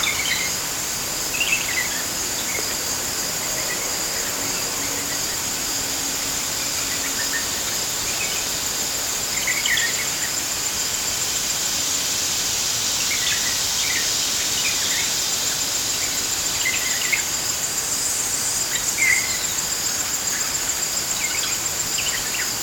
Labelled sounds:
Blue Jay (Cyanocitta cristata)
- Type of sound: call, pumphandle
- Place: Matawan, Middlesex County, New Jersey, United States
- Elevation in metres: 30
- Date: 2020-08-28 09:00